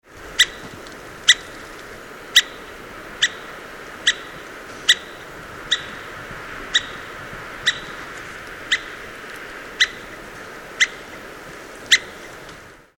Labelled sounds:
Eurasian Three-toed Woodpecker (Picoides tridactylus)
- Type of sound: call
- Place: Ärtknubben, Sweden
- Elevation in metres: 360
- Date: 2022-02-05 11:00